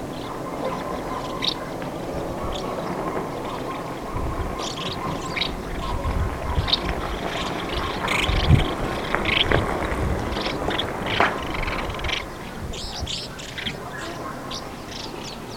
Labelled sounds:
Common House Martin (Delichon urbicum)